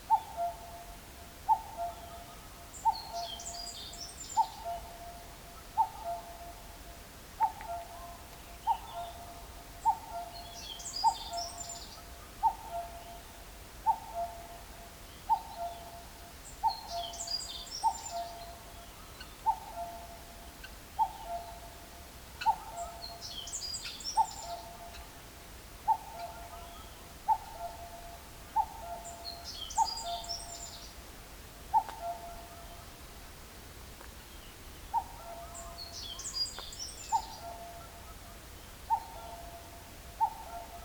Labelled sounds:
Black-faced Bunting (Emberiza spodocephala)